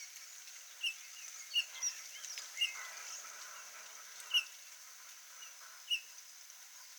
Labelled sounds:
Eurasian Bullfinch (Pyrrhula pyrrhula)
- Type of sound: call, flight call
- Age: adult
- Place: Coddstown, Wexford, County Wexford, Ireland
- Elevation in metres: 0
- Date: 2024-03-23 19:00
- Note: Five close calls of passing bird. High filter pass